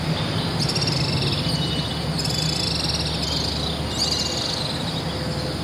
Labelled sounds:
House Swift (Apus nipalensis)
- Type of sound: flight call
- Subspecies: furcatus
- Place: Bogor Botanical Gardens, Bogor, West Java, Indonesia
- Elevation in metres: 280
- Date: 2015-03-30 08:00
- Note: Traffic jam noise